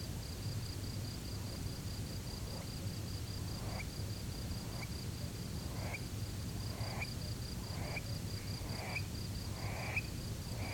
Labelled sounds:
Eurasian Stone-curlew (Burhinus oedicnemus)
- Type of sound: song